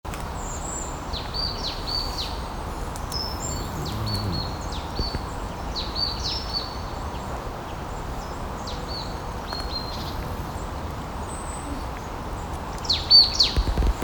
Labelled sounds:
Marsh Tit (Poecile palustris)
- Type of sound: song
- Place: Savigny-lès-Beaune, Côte-d'Or, Bourgogne Franche-Comté, France
- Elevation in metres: 260
- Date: 2018-12-23 10:00
- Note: I think this must be a Great Tit or a Common Chaffinch but I couldn't find a similar recording for either. It is in a garden/forest edge in a valley on the cotê. I did look at Blue Tit, Marsh Tit, Crested Tit, Willow Tit. At the very beginning of the recording there are two calls from a Common Firecrest I think. It calls a second time at 11 seconds